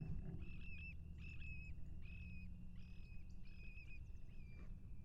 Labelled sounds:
Willet (Tringa semipalmata)
- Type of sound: alarm call
- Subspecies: inornata
- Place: Ahome, Sinaloa, Mexico
- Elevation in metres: 50
- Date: 2020-03-14 10:00
- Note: wildtronics mono amplified , DR05 tascam audacity normalized -10 db